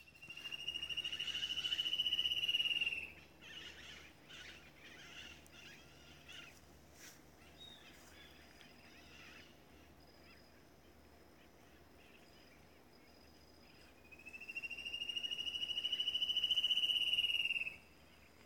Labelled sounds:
Spot-backed Antshrike (Hypoedaleus guttatus)
- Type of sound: song
- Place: Misiones: Macuco Trail, PN Cataratas del Iguazú, Argentina
- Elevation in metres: 200
- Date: 2019-05-02 08:30
- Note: Recording done with the cell phone on the Macuco trail, Iguazu National Park, province of Misiones, Argentina